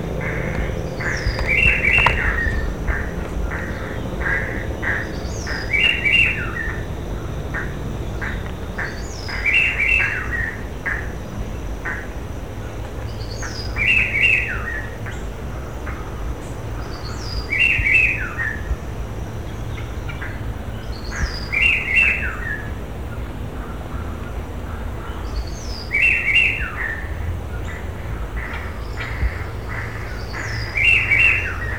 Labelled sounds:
White-mantled Barbet (Capito hypoleucus)
- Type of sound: call